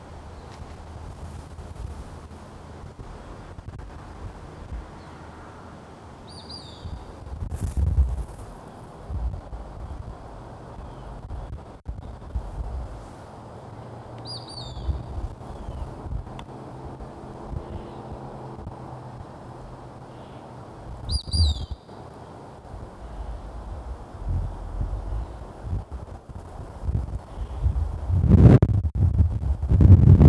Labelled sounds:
Mississippi Kite (Ictinia mississippiensis)
- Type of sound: call
- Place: 9 (near Bossier City), Bossier Parish, Louisiana, United States
- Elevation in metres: 50
- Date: 2015-09-13 08:33
- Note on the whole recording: Fol xc278995. Adult. Six calls, 1st at 0:6 The kite left it's perch again to harass the Red-tailed Hawk once again, diving on it numerous times in quite rapid fashion. The hawk had finally had enough, giving a half-hearted call, heard at the end of the recording, then flew northeast immediately after toward and over Barksdale Blvd (La 71), with the kite in hot pursuit. The kite circled back, then perched near the top of the sycamore in full view. Photos were made. I returned at 11:59 from another birding trip finding the kite perched in the same sycamore. I took a few more photos, including one in flight as it left. It was not vocal the second time. Note Blue Jay also giving possible Red-tailed Hawk mimicry beginning at 34 secs, then others after